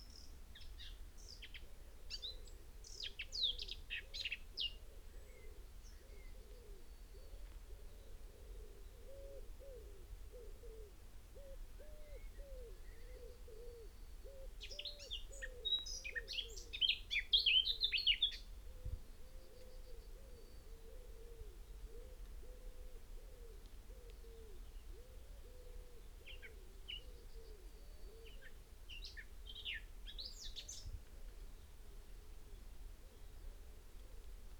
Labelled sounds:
Eurasian Blackcap (Sylvia atricapilla)
- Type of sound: song